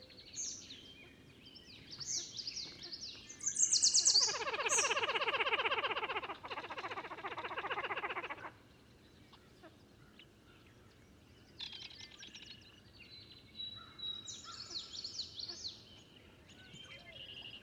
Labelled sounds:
Pied-billed Grebe (Podilymbus podiceps)